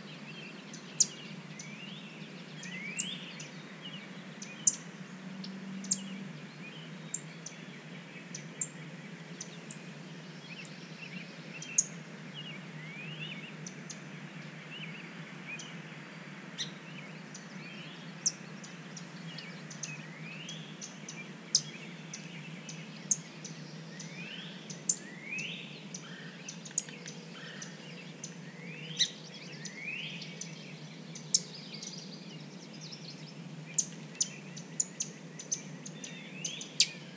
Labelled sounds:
Song Sparrow (Melospiza melodia)